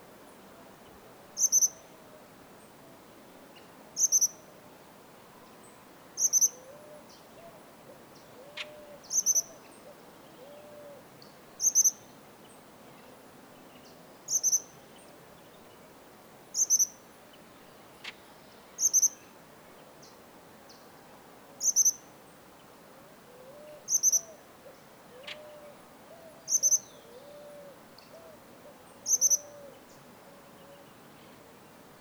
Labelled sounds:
Tropical Kingbird (Tyrannus melancholicus)
- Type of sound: song